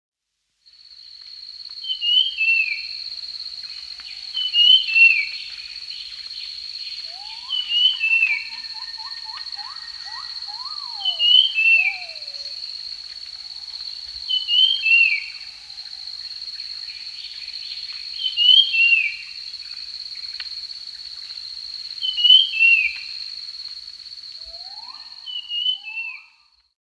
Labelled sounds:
Puff-throated Babbler (Pellorneum ruficeps)
- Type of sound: song
- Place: Seima Biodiversity Conservation Area, Cambodia
- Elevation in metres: 400